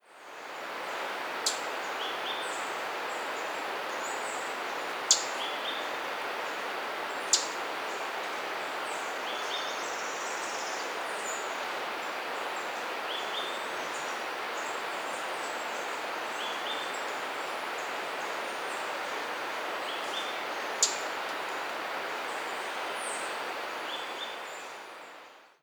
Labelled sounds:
Canada Warbler (Cardellina canadensis)
- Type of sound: call
- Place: Tandayapa Bird Lodge, Tandayapa Valley, Pichincha, Ecuador
- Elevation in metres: 1700
- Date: 2015-02-22 08:00
- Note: Same bird as XC217567. Sennheiser ME66 +FEL 3.5 MX + Sony M10; high-pass filter (2000Hz, 6dB)